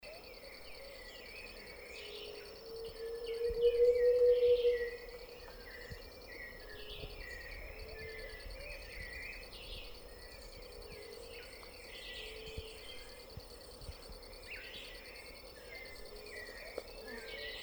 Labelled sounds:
Variegated Antpitta (Grallaria varia)
- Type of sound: song
- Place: Estação Ecológica de Bananal, Bananal, São Paulo, Brazil
- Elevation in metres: 1400
- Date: 2015-01-01 08:49